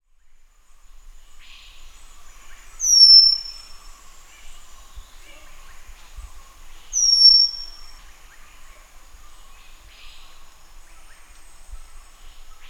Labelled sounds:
White-crowned Forktail (Enicurus leschenaulti)
- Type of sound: song
- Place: Khao Yai, Thailand
- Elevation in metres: 500